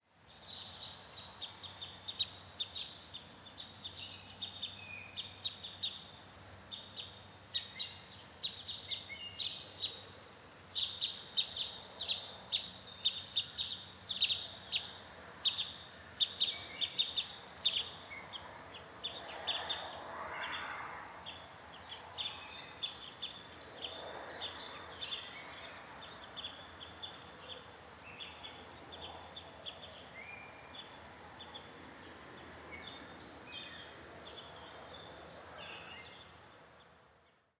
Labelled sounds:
Parrot Crossbill (Loxia pytyopsittacus)
- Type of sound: flight call
- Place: Kåddis, Umeå, Västerbottens län, Sweden
- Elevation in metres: 60
- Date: 2022-07-20 07:00
- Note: Call type N21, unattended recording